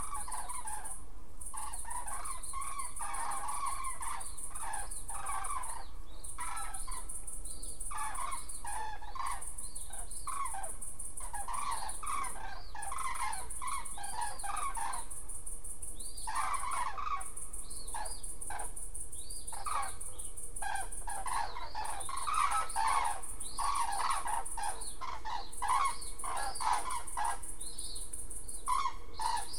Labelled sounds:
Common Crane (Grus grus)
- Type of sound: flight call